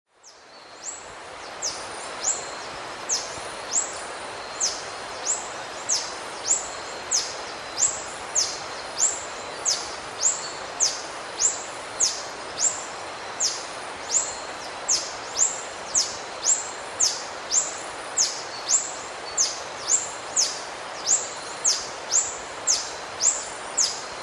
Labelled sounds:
Yellow-throated Bush Tanager (Chlorospingus flavigularis)
- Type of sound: song
- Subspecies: flavigularis
- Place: Pachicutza, El Pangui, Zamora Chinchipe, Ecuador
- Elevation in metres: 1600
- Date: 2013-04-06 06:30